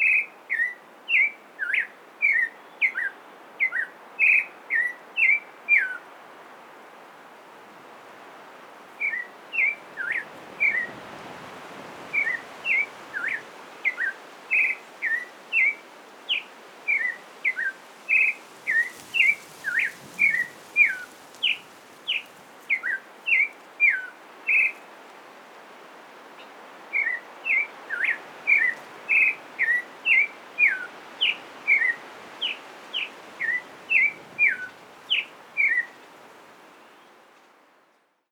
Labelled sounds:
Clay-colored Thrush (Turdus grayi)
- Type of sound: song